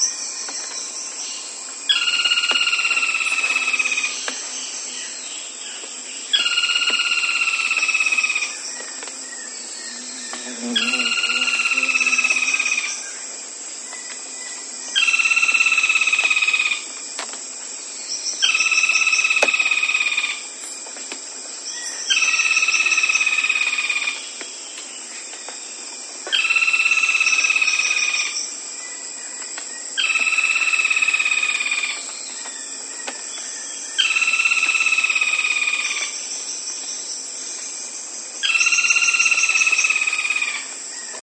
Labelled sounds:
Olive-backed Foliage-gleaner (Automolus infuscatus)
- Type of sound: song